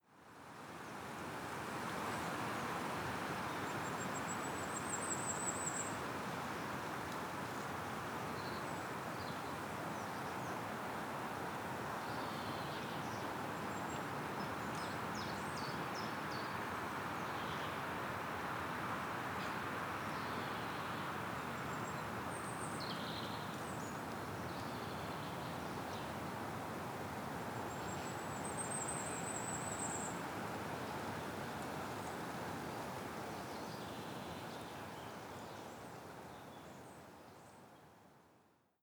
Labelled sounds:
Common Firecrest (Regulus ignicapilla)
- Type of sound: song
- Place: Naturpark Stromberg-Heuchelberg, Baden-Württemberg, Germany
- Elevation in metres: 400
- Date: 2020-03-22 13:16
- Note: Very windy. Unattended recording from frequently used forest track in mixed forest. High-pass filter 75 Hz 48 dB, 400 Hz 6 dB. Equipment: Olympus LS11. Not exact location due to conservation. Under the wings of Northern Goshawk - Soundscapes